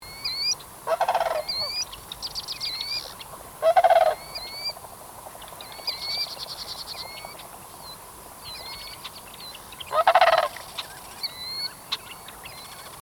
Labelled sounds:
Sandhill Crane (Antigone canadensis)
- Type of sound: call, flight call
- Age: adult
- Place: Catnip Reservoir, Washoe County, Nevada, United States
- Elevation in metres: 1800
- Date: 2020-07-10 05:30
- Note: About 100m away in salt desert near edge of lake